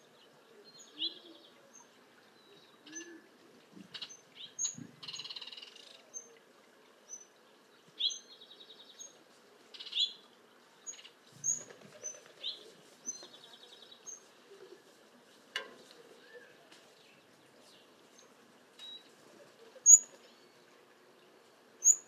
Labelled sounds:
Band-tailed Pigeon (Patagioenas fasciata)